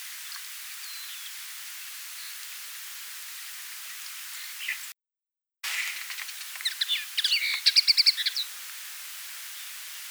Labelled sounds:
Common Linnet (Linaria cannabina)